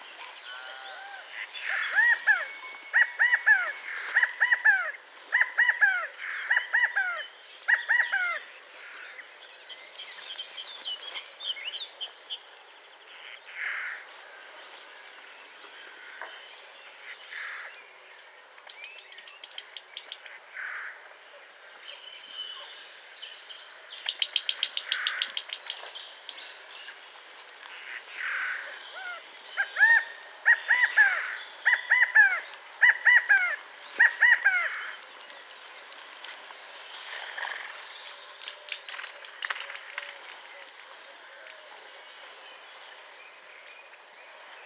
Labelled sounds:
California Quail (Callipepla californica)
- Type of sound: alarm call, flight call, song
- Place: Aghione, Haute-Corse, Corse, France
- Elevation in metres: 70
- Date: 2019-04-07 06:30